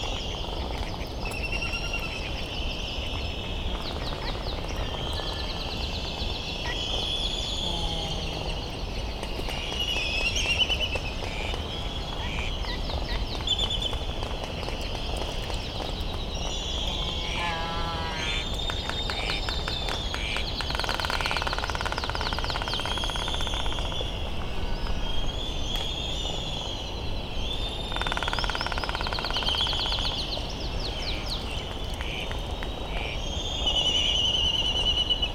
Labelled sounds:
Laysan Duck (Anas laysanensis)
- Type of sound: call